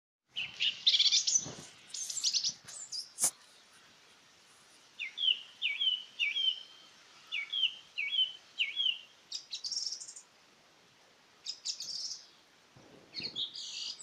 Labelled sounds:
Song Thrush (Turdus philomelos)
- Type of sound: song
- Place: Zavar, Trnava, Trnavský kraj, Slovakia
- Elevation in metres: 140
- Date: 2018-03-16 08:00
- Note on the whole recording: 2:02